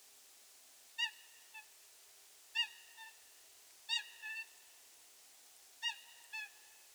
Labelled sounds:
Eurasian Coot (Fulica atra)
- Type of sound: nocturnal flight call
- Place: Nyköping Municipality, Södermanlands län, Sweden
- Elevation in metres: 30
- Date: 2023-04-07 03:15